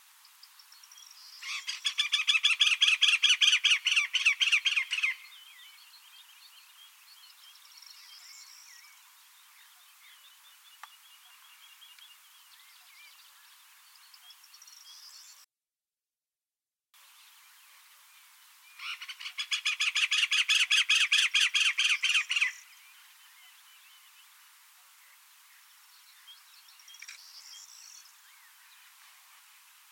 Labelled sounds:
Great Spotted Cuckoo (Clamator glandarius)
- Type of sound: flight call
- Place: Salvatierra (near Salvatierra de Tormes), Salamanca, Castilla y León, Spain
- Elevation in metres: 950
- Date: 2015-04-29 08:00